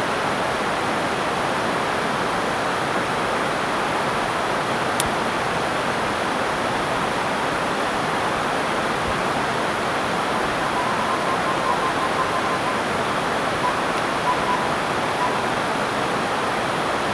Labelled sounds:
Collared Owlet (Taenioptynx brodiei)